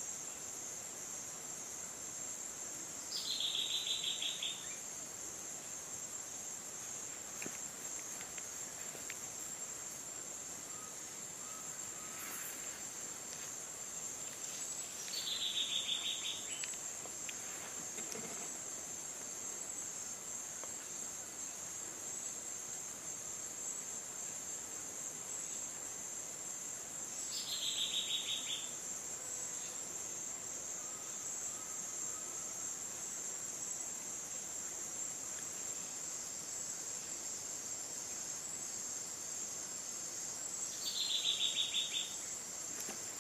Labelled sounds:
Lesser Woodcreeper (Xiphorhynchus fuscus)
- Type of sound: song